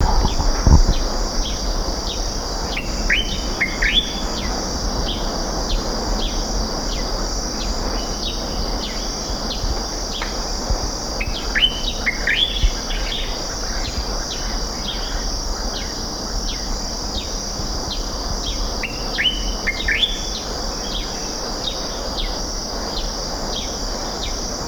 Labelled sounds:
Common Bulbul (Pycnonotus barbatus)
- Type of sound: song
- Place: Fajara Golf Course, Gambia
- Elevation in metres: 10
- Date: 1995-11-18